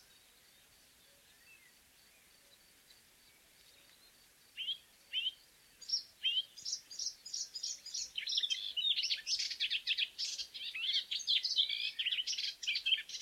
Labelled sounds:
Melodious Warbler (Hippolais polyglotta)
- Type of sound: song